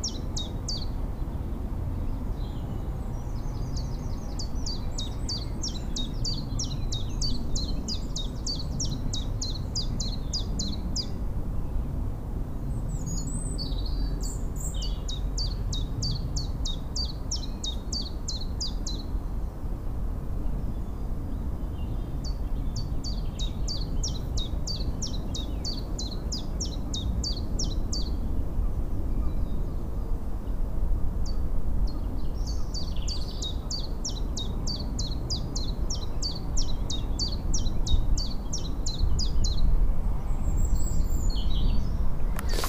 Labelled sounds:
Common Chiffchaff (Phylloscopus collybita)
- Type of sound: song